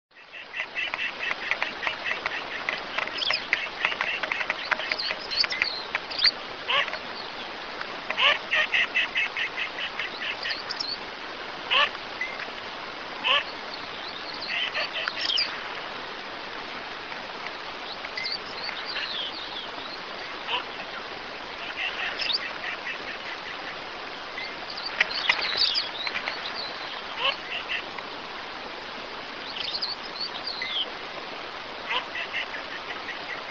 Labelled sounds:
Andean Teal (Anas andium)
- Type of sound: call, song
- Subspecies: andium
- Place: Páramos de Yacuambi, Yacuambi, Zamora Chinchipe, Ecuador
- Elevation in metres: 3300
- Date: 2008-09-30 06:15